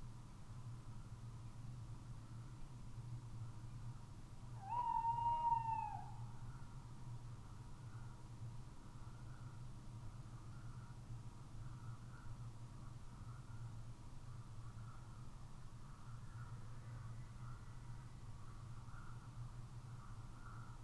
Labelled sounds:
Tawny Owl (Strix aluco)
- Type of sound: call